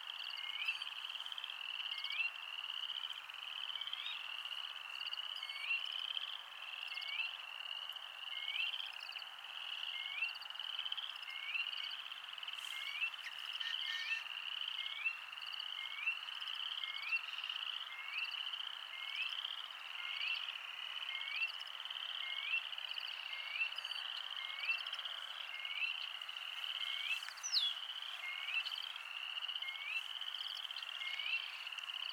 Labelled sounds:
Sora (Porzana carolina)
- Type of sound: song